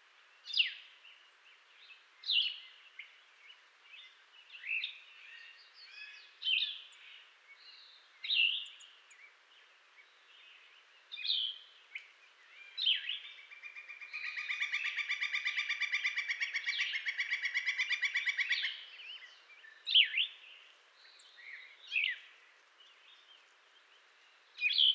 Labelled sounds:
Plumbeous Vireo (Vireo plumbeus)
- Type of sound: song